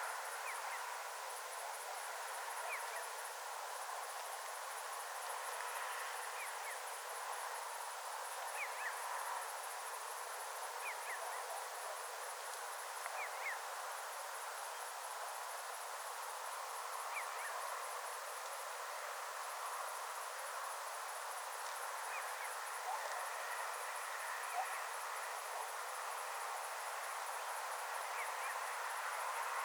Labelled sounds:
Long-tailed Jaeger (Stercorarius longicaudus)
- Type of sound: nocturnal flight call
- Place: Belz, Morbihan, Bretagne, France
- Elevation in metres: 10
- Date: 2019-09-05 23:30
- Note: bird calling in migration flight (23:25)